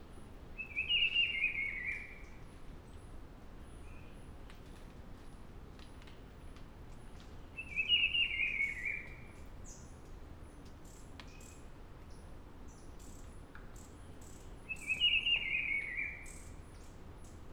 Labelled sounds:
Black-billed Peppershrike (Cyclarhis nigrirostris)
- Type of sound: song